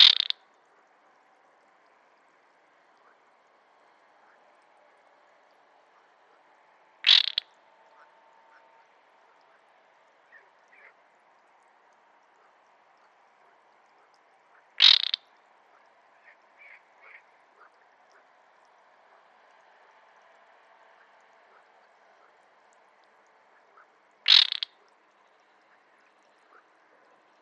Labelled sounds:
Baillon's Crake (Zapornia pusilla)
- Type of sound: female song? or short male song?